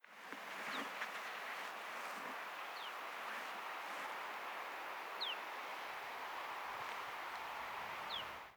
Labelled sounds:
Snow Bunting (Plectrophenax nivalis)
- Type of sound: call
- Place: Hel, Puck County, Pomeranian Voivodeship, Poland
- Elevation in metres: 10
- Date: 2021-10-23 14:30
- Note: HPF 1500 Hz, 12dB